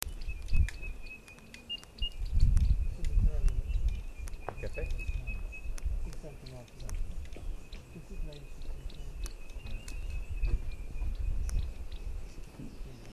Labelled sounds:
White-throated Tyrannulet (Mecocerculus leucophrys)
- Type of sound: call
- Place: RNA El Dorado, Sierra de Santa Marta, Magdalena, Colombia
- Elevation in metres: 2200